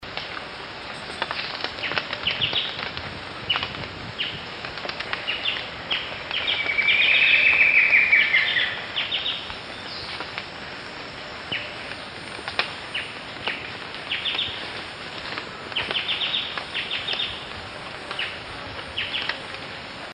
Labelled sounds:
Ancient Antwren (Herpsilochmus gentryi)
- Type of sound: call
- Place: Pastaza: Kapawi area, left bank Río Pastaza, Ecuador
- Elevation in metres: 210
- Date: 1996-10-24 07:33